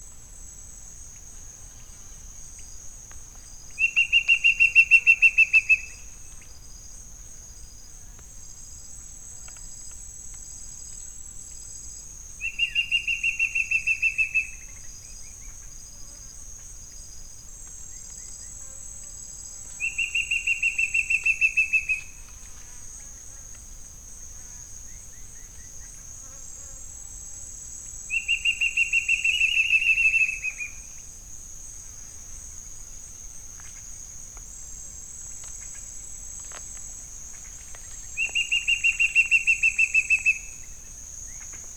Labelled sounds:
East Amazonian Fire-eye (Pyriglena leuconota)